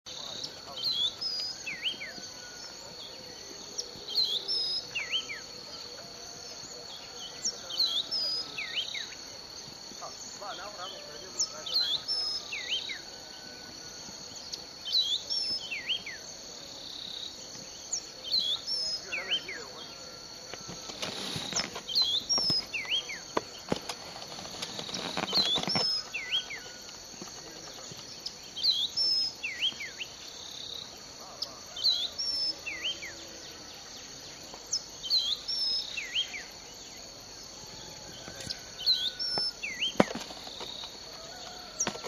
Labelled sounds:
Brown-backed Scrub Robin (Cercotrichas hartlaubi)
- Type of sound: song
- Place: Kakamega County, Kenya
- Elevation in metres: 1300
- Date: 2012-12-28 10:00